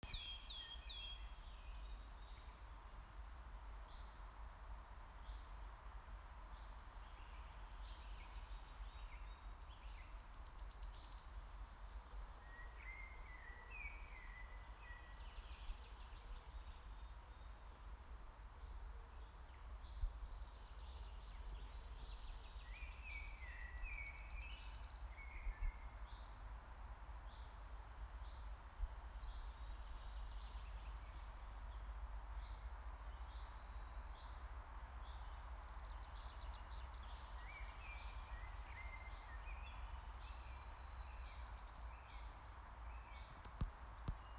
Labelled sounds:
Wood Warbler (Phylloscopus sibilatrix)
- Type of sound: song
- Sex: male
- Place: Kungshamn-Morga Naturreservat, Uppsala, Sweden
- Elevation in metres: 30
- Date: 2020-05-12 08:15